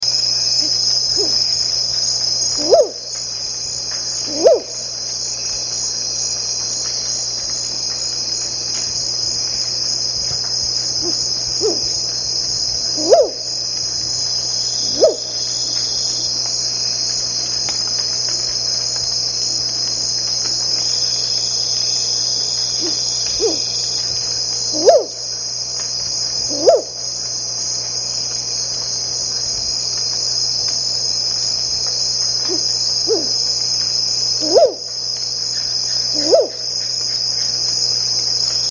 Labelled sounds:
Mottled Owl (Strix virgata)
- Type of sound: call
- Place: El Valle, Cocle Province, Panama
- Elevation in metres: 600
- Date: 2007-06-03 21:00
- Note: A very accomodating bird outside my B&B